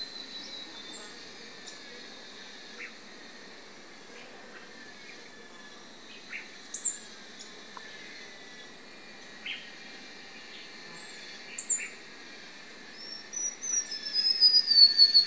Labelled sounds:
White-rimmed Warbler (Myiothlypis leucoblephara)